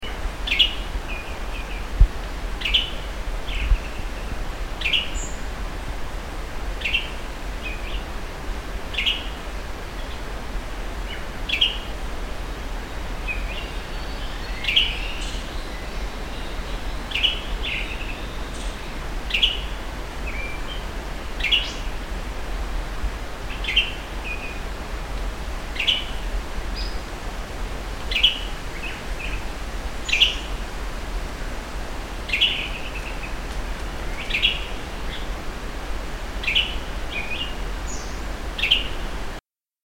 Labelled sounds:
Flame-colored Tanager (Piranga bidentata)
- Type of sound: call
- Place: Mexico, Chiapas El Triunfo
- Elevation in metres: 1900
- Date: 2012-02-26